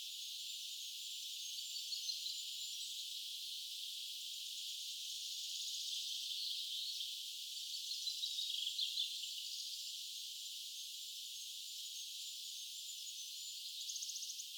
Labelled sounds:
Eurasian Wren (Troglodytes troglodytes)
- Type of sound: song